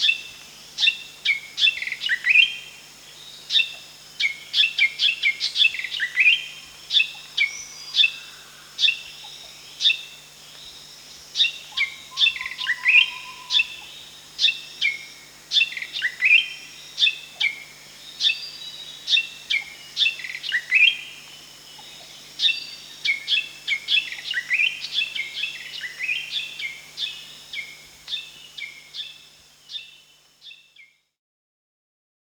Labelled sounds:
Spotted Fantail (Rhipidura perlata)